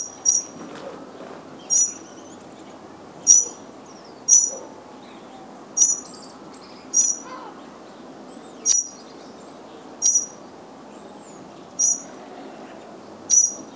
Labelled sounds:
Dunnock (Prunella modularis)
- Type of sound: call